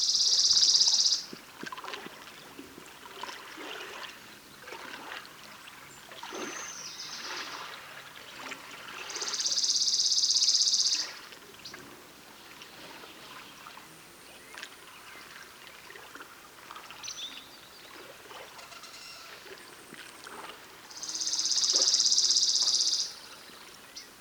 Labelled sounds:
Chipping Sparrow (Spizella passerina)
- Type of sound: song